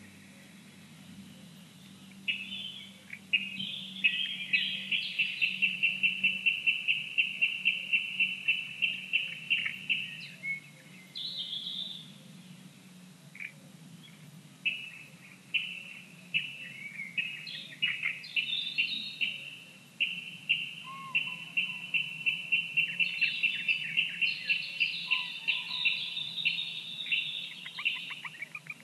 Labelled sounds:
Water Rail (Rallus aquaticus)
- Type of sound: song